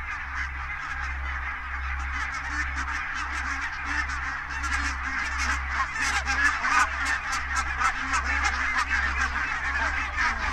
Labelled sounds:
Barnacle Goose (Branta leucopsis)